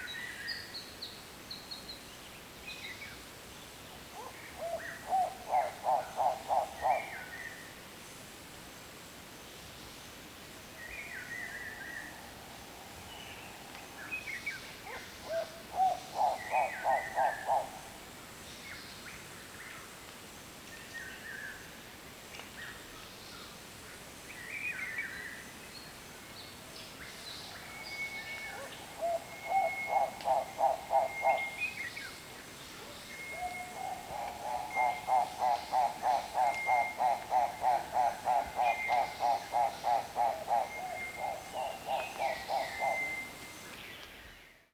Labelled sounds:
Livingstone's Turaco (Tauraco livingstonii)
- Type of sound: song